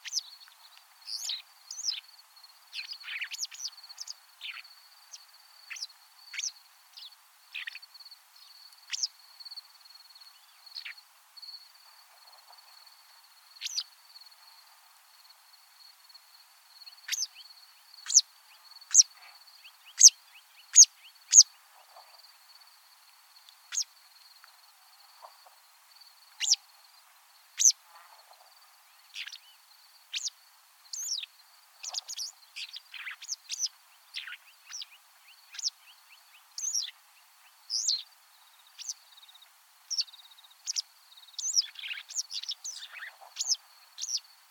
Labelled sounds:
Citrine Wagtail (Motacilla citreola)